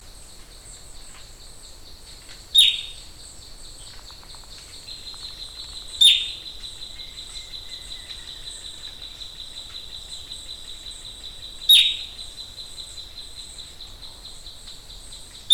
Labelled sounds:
Rufous-capped Antthrush (Formicarius colma)
- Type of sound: call
- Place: Ubatuba - Folha Seca road, Sao Paulo, Brazil
- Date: 2004-07-22 17:15
- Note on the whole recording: ID certainty 90%. (Archiv. tape 321 side A track 19 seq. B)